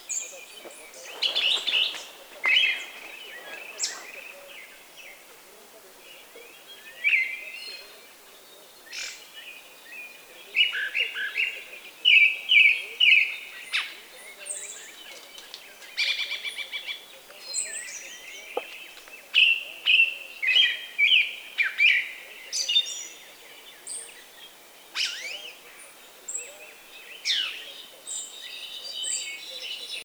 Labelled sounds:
Black Thrush (Turdus infuscatus)
- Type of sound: song